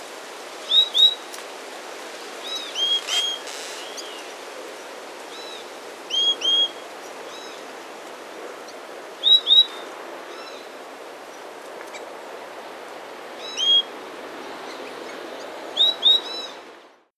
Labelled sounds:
Yellow-crowned Euphonia (Euphonia luteicapilla)
- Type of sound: call
- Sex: male
- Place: Ancón (near Panamá), Panamá, Panamá, Panama
- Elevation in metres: 0
- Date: 2019-01-31 17:00